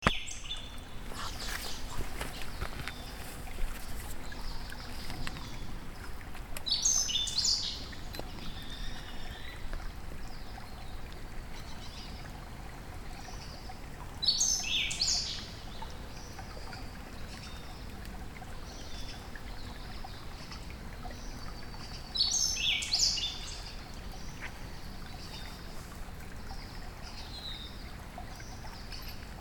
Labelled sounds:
Orange-billed Nightingale-Thrush (Catharus aurantiirostris)
- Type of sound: song
- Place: Nutria Canyon (no public access), Zuni, McKinley County, New Mexico, United States
- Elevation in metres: 2200
- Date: 2015-07-18 12:15
- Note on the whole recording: Skulky. Was moving about in lush understory in narrow walled canyon. Two other birders were present, C. Rustay and W. Egelhoff. Caught only a glimpse, but it was photographed later in the day by other birders